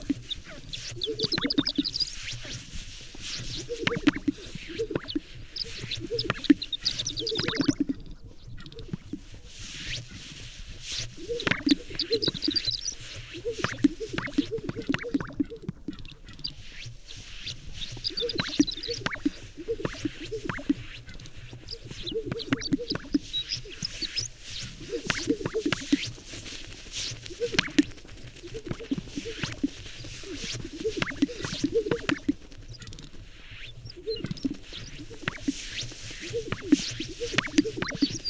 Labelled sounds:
Sage Grouse (Centrocercus urophasianus)
- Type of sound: lekking